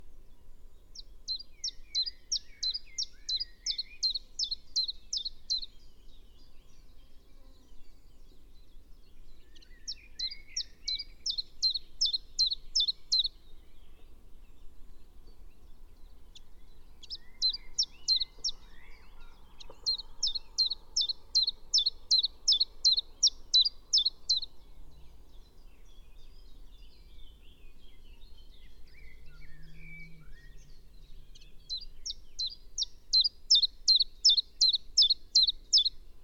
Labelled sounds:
Common Chiffchaff (Phylloscopus collybita)
- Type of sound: song
- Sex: male
- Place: Bernissart, Hainaut, Wallonie, Belgium
- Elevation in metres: 20
- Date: 2020-05-09 12:00